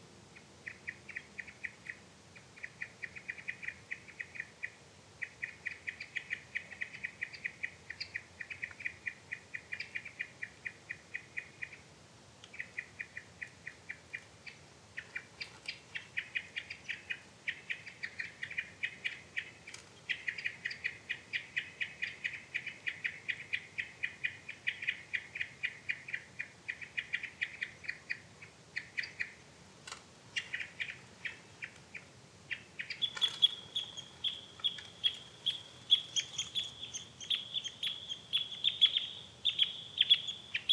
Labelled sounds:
Parrot Crossbill (Loxia pytyopsittacus)